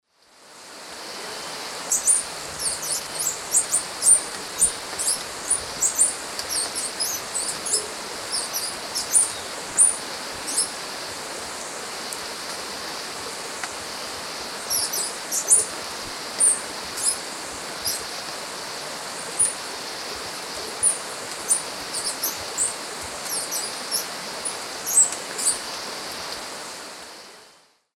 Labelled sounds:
White-tipped Sicklebill (Eutoxeres aquila)
- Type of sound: song
- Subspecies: aquila
- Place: Napo: lower Cordillera de los Huacamayos, Ecuador
- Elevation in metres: 1350